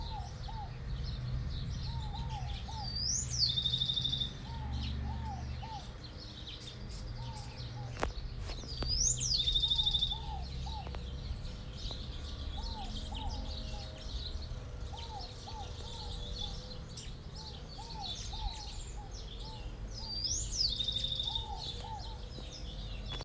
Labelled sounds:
Bewick's Wren (Thryomanes bewickii)
- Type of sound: song
- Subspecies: mexicanus
- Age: adult
- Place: San Antonio Tlayacapan, Chapala, Jalisco, Mexico
- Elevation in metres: 1700
- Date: 2020-03-30 11:00
- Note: Singling from palm in which probably nesting, on bare trunk, 3-4 meters above ground. Warm morning (~80°F), calm, clear